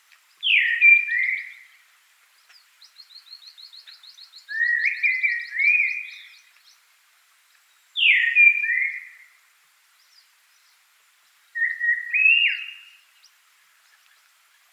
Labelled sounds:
Chinese Thrush (Turdus mupinensis)
- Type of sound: song